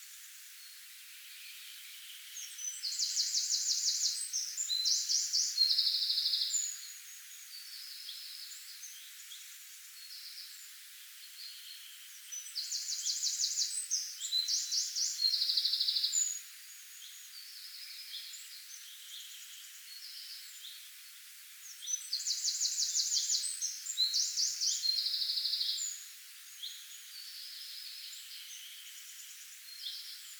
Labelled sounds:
Eurasian Wren (Troglodytes troglodytes)
- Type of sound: song